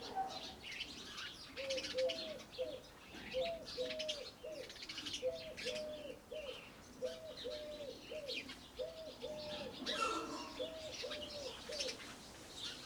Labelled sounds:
Eurasian Collared Dove (Streptopelia decaocto)
- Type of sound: song
- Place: Gmina Krzemieniewo (near Bojanice), leszczyński, Wielkopolskie, Poland
- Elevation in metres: 100
- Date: 2020-08-29 12:00